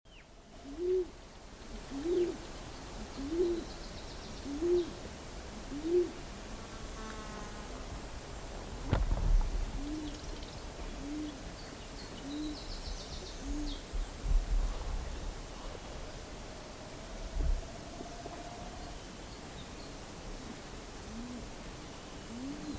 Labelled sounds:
Band-tailed Pigeon (Patagioenas fasciata)